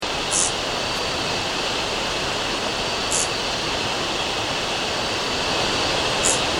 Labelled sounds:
Amethyst-throated Sunangel (Heliangelus amethysticollis)
- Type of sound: call
- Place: Zongo Valley, La Paz, Bolivia
- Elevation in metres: 2000
- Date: 1997-10-11 17:55
- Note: While foraging. At 2420 m